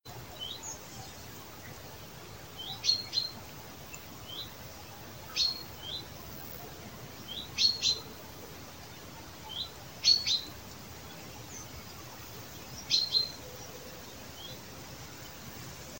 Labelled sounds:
Common Redstart (Phoenicurus phoenicurus)
- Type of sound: alarm call
- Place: Gundinci, Općina Gundinci, Brodsko-posavska županija, Croatia
- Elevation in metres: 90
- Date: 2021-09-12 09:00
- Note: Female or juvenile on migration; briefly seen, calling from foliage